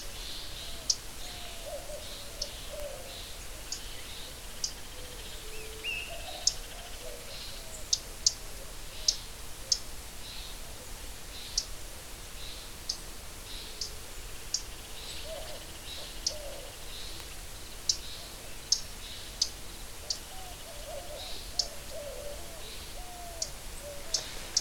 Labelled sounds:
Black-throated Grey Warbler (Setophaga nigrescens)
- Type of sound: call
- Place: Teotitlan, Oaxaca 1500 -, Mexico
- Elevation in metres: 1600
- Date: 2001-03-20 07:00